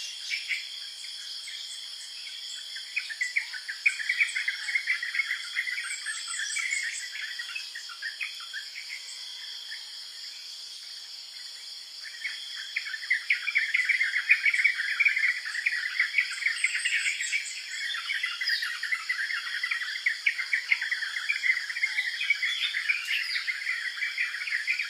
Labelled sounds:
Yellow-vented Bulbul (Pycnonotus goiavier)
- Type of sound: song